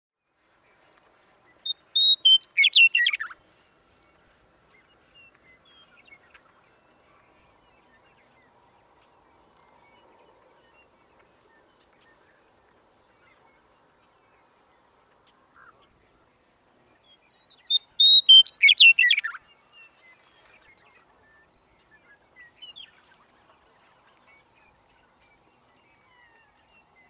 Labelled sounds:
Western Meadowlark (Sturnella neglecta)
- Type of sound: song
- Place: Ramona Grasslands, Rangeland Rd, San Diego County, California, United States
- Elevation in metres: 420
- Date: 2019-12-01 07:02